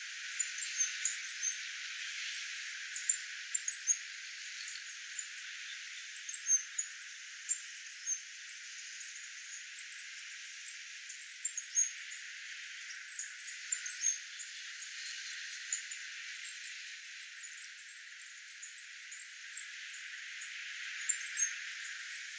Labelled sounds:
Cuban Grassquit (Phonipara canora)
- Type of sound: call, song
- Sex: female, male
- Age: adult
- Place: Finca Monumental, La Habana, Cuba
- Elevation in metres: 120
- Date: 2019-10-16 12:40
- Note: Recorded with Voice Recorder Pro 7; using a iPhone 6S smartphone. Edited in Audacity 2.3.3.1 GNU/Linux version [Normalize -3 dB; Noise reduction (12 dB & 3 sensitivity & bands 8); high pass filter (48 dB & 1200 Hz)]